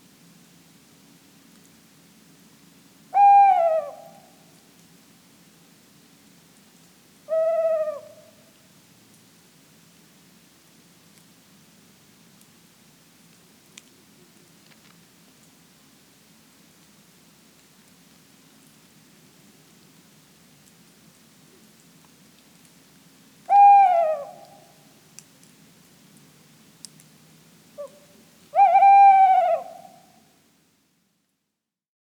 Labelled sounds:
Tawny Owl (Strix aluco)
- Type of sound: song